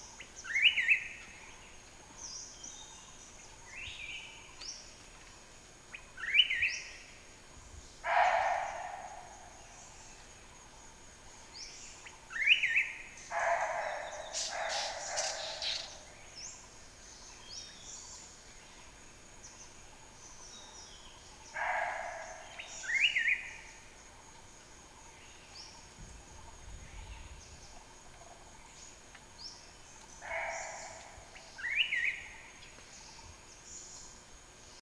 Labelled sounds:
Black-crested Bulbul (Rubigula flaviventris)
- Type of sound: song?